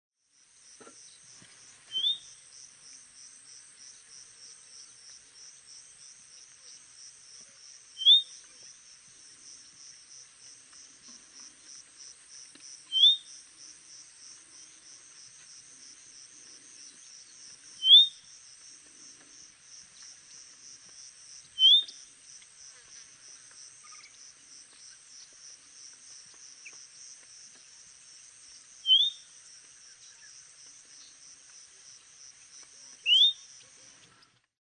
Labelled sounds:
Cape Longclaw (Macronyx capensis)